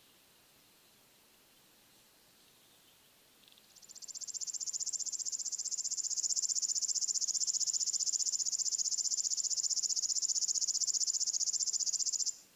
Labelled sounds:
River Warbler (Locustella fluviatilis)
- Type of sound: song